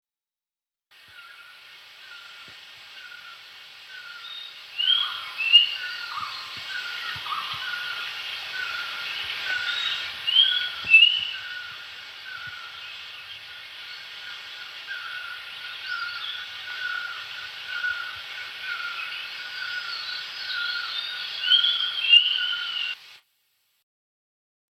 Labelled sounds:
Black-winged Cuckooshrike (Lalage melaschistos)
- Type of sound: song
- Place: Chin Hills, Myanmar